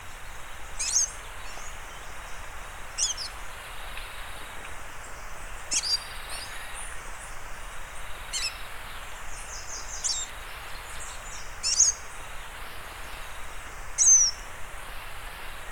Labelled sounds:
Yellow-bellied Siskin (Spinus xanthogastrus)
- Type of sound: call
- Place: Matamula area, Tachira 1600 -, Venezuela
- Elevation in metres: 1800
- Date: 1996-12-22 08:00